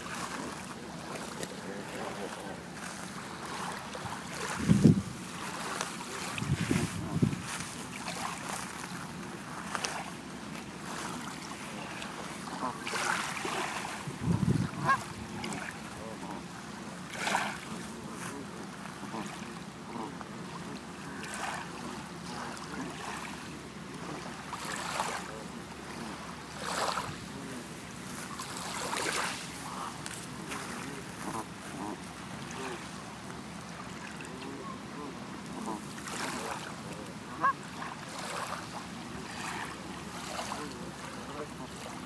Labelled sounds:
Canada Goose (Branta canadensis)